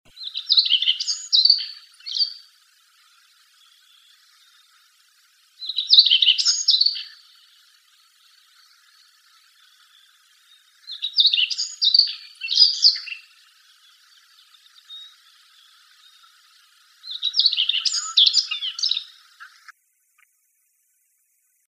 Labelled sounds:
Siberian Rubythroat (Calliope calliope)
- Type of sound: song
- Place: Kamchatka Peninsula, Zhupanova River mouth, Russian Federation
- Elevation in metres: 6
- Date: 1997-06-13